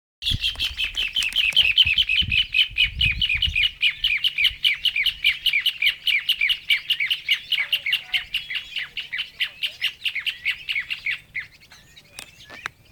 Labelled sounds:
Pale-legged Hornero (Furnarius leucopus)
- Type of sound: song
- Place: Brazil Pé da Serra da corcunda do camelono riacho do Minador-Pão de Açúcar-Alagoas-Brasil, Brazil
- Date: 2012-03-20 13:00